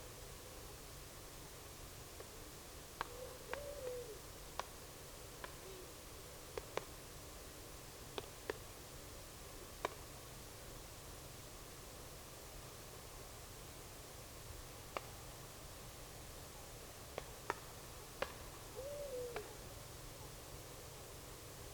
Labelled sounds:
Long-eared Owl (Asio otus)
- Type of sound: song
- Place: Tjele, Viborg Municipality, Central Denmark Region, Denmark
- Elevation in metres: 10
- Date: 2022-03-06 02:00
- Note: Wing-clap